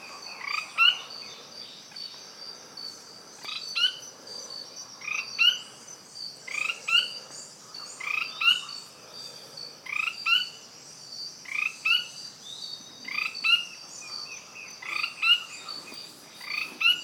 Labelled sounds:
Chestnut-throated Spinetail (Synallaxis cherriei)
- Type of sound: song
- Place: Waqanki Lodge, Peru
- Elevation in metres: 1000
- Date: 2022-11-12 06:50